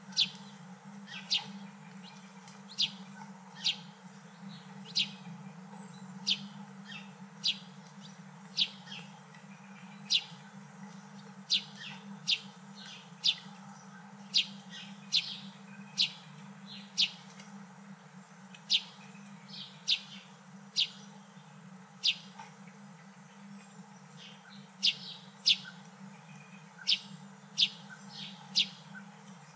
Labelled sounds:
Eurasian Tree Sparrow (Passer montanus)